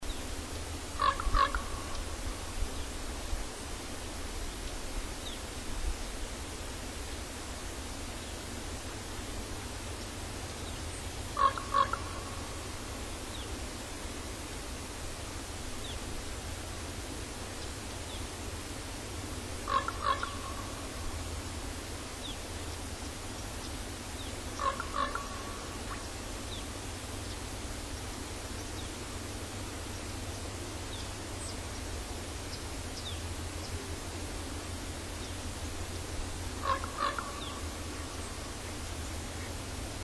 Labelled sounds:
Northern Raven (Corvus corax)
- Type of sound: call
- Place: Rocky Point Bird Observatory, Metchosin, Vancouver Island, BC, Canada
- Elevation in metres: 0
- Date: 2010-09-07 09:00